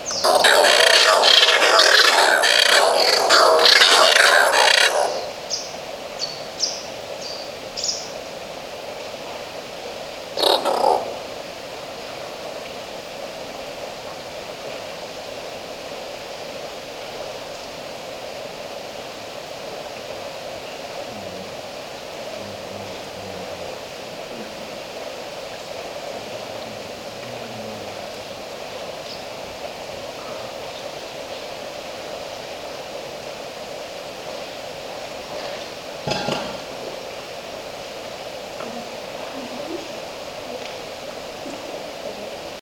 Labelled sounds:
Oilbird (Steatornis caripensis)
- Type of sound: call